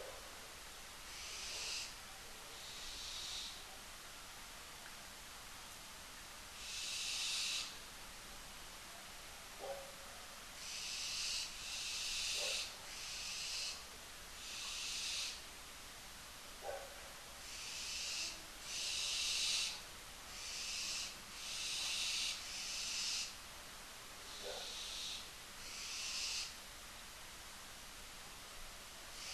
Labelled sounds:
Western Barn Owl (Tyto alba)
- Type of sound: begging call